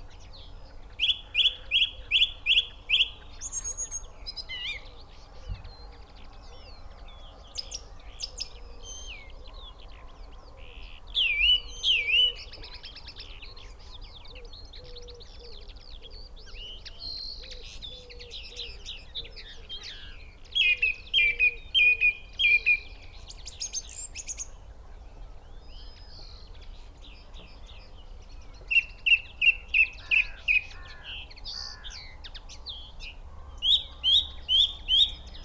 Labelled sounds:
Song Thrush (Turdus philomelos)
- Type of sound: song